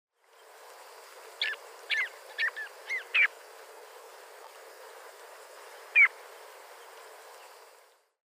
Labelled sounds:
Stilt Sandpiper (Calidris himantopus)
- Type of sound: call
- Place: Biolab Road, Canaveral National Seashore, Brevard County, Florida, United States
- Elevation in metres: 0
- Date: 2013-07-25 10:36